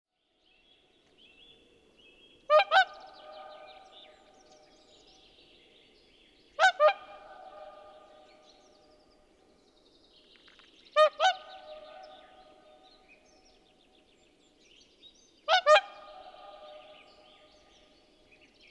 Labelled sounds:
Whooper Swan (Cygnus cygnus)
- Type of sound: alarm call
- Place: Tivedens National Park, Västergötland, Sweden
- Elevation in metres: 170
- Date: 2016-04-10 09:12